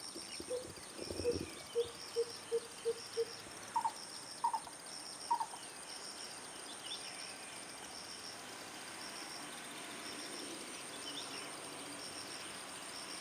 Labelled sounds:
Lesser Coucal (Centropus bengalensis)
- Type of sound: call
- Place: Kerala Agricultural University, Thrissur, Kerala, India
- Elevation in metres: 40
- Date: 2016-06-12 07:00